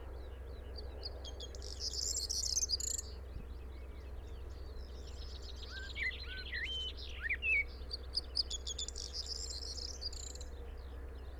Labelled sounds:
Corn Bunting (Emberiza calandra)
- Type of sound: song